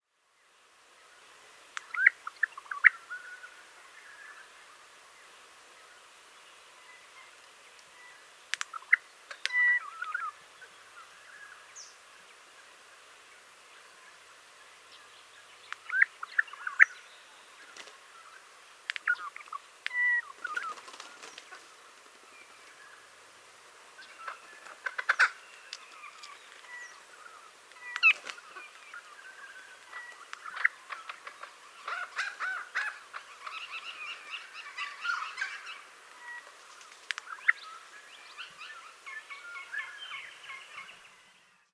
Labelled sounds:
Regent Honeyeater (Anthochaera phrygia)
- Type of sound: call, song
- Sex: female, male
- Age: adult
- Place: Capertee National Park, New South Wales, Australia
- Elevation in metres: 420
- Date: 2015-10-31 09:00
- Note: Main song is a paired adult male, colour-banded BMWG (Blue-Metal, White-Green). From 0:15 to 0:21 is a good example of a full typical song sequence of males of the Blue Mountains population. A nearby pair can be heard in the background from about 0:23. Agitated mewing calls from both pairs can be heard from 0:32, likely a territorial dispute